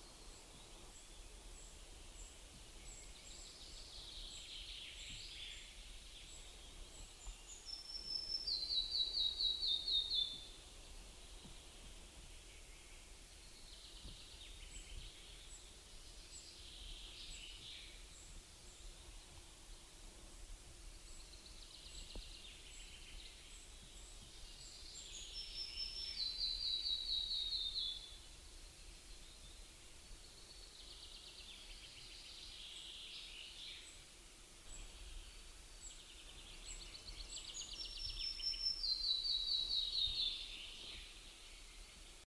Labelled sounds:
Red-breasted Flycatcher (Ficedula parva)
- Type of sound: song